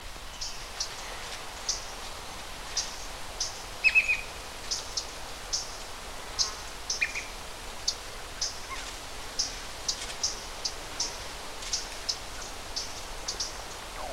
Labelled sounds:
MacGillivray's Warbler (Geothlypis tolmiei)
- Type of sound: call
- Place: Volcán del Fuego, Jalisco 1200 -, Mexico
- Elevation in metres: 2800
- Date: 2002-03-25 17:30